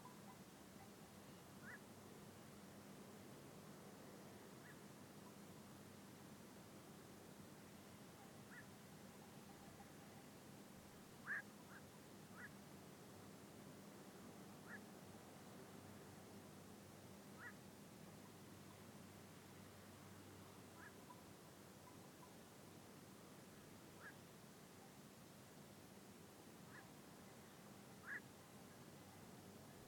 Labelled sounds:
Black-crowned Night Heron (Nycticorax nycticorax)
- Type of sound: nocturnal flight call